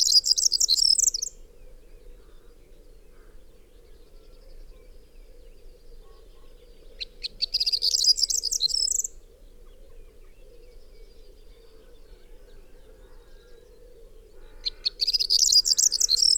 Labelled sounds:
Corn Bunting (Emberiza calandra)
- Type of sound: song